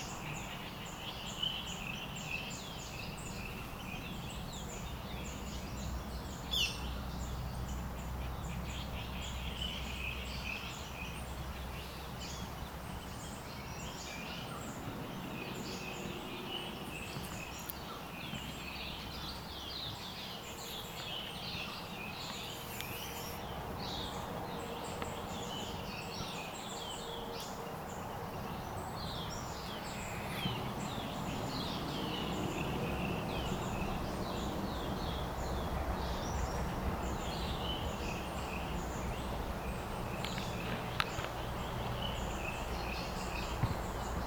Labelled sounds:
Cape Batis (Batis capensis)
- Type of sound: call